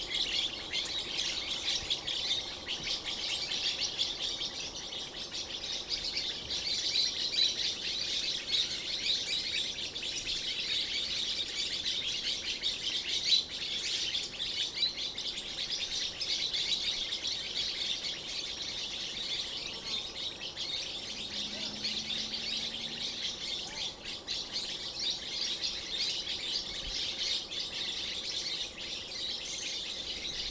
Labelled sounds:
Mexican Parrotlet (Forpus cyanopygius)
- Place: Chacalilla, San Blas, Nayarit, Mexico
- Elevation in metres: 10
- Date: 2022-12-23 08:30
- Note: Sounds from a large number of parrotlets in a tree